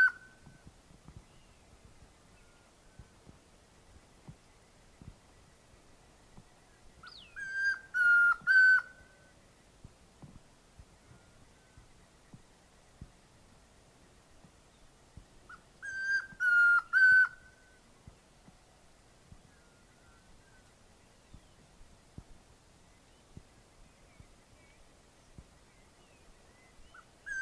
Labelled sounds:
Chestnut-crowned Antpitta (Grallaria ruficapilla)